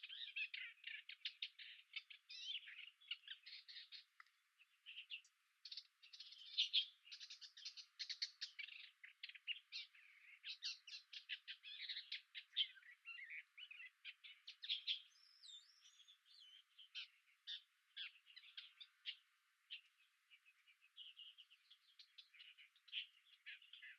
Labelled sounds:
Thick-billed Warbler (Arundinax aedon)
- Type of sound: subsong